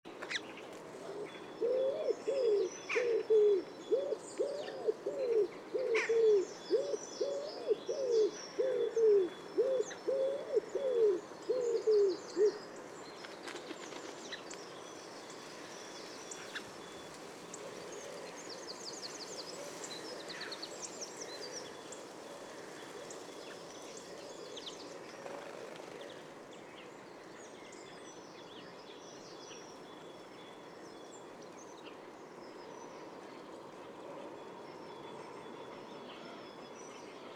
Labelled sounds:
Common Wood Pigeon (Columba palumbus)
- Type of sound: song
- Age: adult
- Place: Huizen, Huizen, North Holland, Netherlands
- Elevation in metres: 0
- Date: 2010-03-14